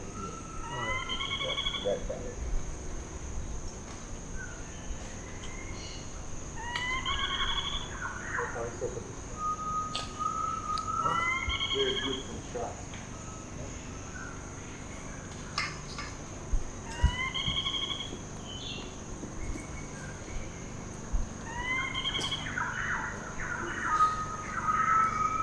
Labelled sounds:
Little Cuckoo (Coccycua minuta)
- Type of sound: call
- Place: Iranduba, Amazonas, Brazil
- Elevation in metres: 20
- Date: 2016-07-24 07:30